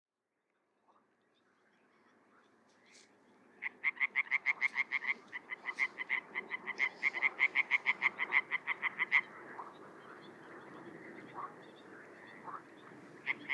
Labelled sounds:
Common Tree Frog (Hyla arborea)
- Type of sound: advertisement call
- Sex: male
- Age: adult
- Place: Arrondissement des Sables-d'Olonne (near La Barre-de-Monts), Vendée, Pays de la Loire, Coëf Gobin, France
- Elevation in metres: 0
- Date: 2023-04-19 21:52